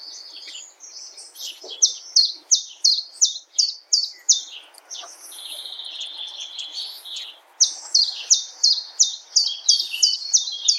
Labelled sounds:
Common Chiffchaff (Phylloscopus collybita)